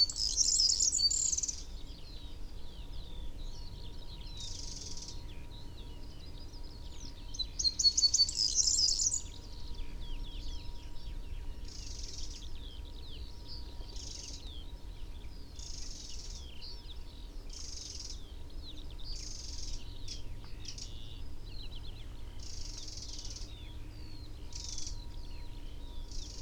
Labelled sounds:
Corn Bunting (Emberiza calandra)
- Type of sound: song